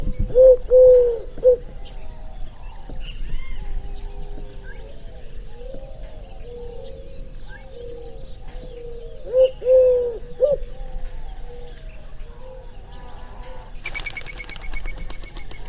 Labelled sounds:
Eurasian Collared Dove (Streptopelia decaocto)
- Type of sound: song, wing beat
- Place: General Bravo, Nuevo León, Mexico
- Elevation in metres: 260
- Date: 2017-07-20 07:00